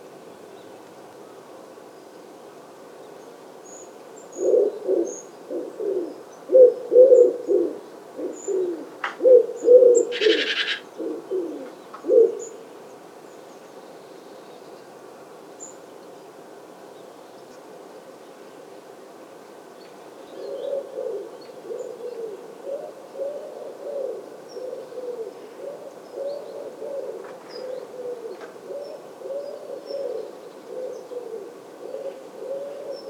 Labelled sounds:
Common Wood Pigeon (Columba palumbus)
- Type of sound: song